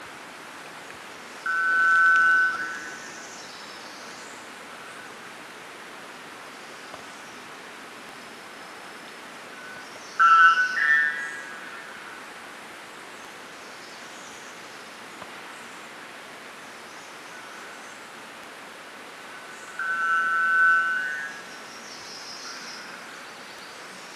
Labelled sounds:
White Bellbird (Procnias albus)
- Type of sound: song
- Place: Upper escalera, Bolivar, Venezuela
- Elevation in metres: 1000
- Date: 2002-07-27 11:00
- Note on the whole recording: ID certainty 100%. (Archiv. tape 154 side B track 15 seq. A)